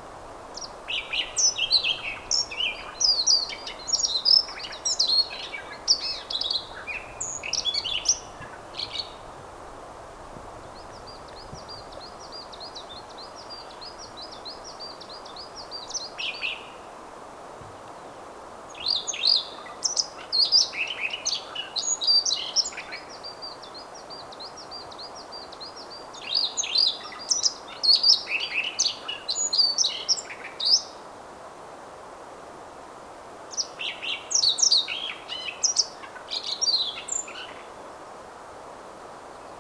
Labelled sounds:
Siberian Rubythroat (Calliope calliope)
- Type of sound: song